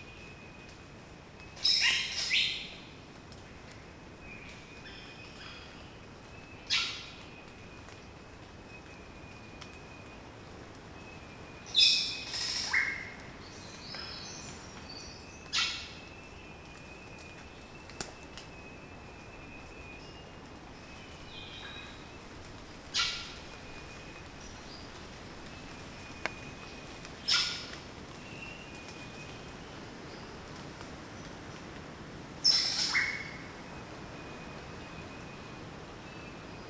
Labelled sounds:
Tooth-billed Bowerbird (Scenopoeetes dentirostris)
- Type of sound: song